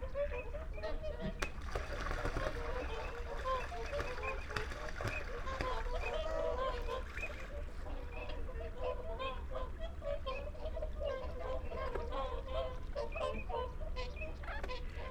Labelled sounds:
Whooper Swan (Cygnus cygnus)